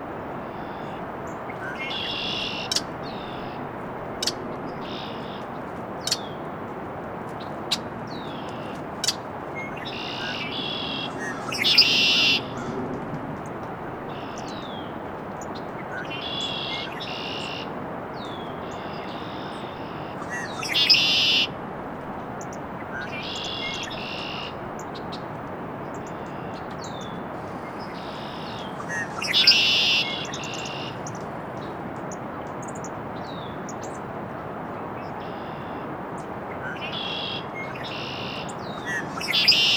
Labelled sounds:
Red-winged Blackbird (Agelaius phoeniceus)